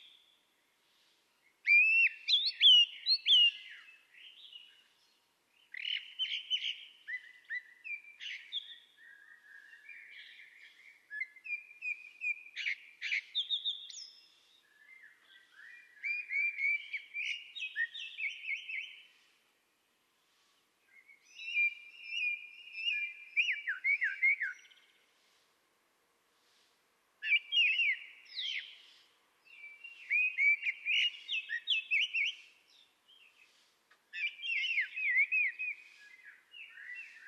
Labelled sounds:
Chinese Blackbird (Turdus mandarinus)
- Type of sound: song